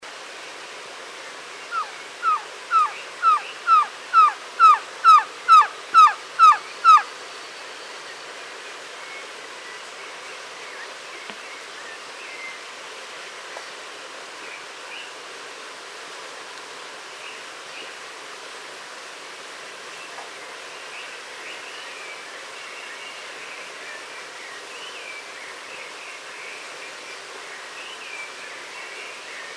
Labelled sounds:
Green-backed Trogon (Trogon viridis)
- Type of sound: song
- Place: Intervales State Park. Bocanha and Lageado, Brazil
- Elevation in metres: 900
- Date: 2003-10-08 14:51